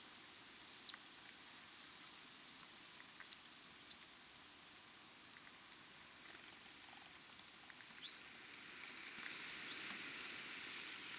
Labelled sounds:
Little Bunting (Emberiza pusilla)
- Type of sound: call
- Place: Argalant, Töv, Mongolia
- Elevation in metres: 1200
- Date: 2022-09-10 08:00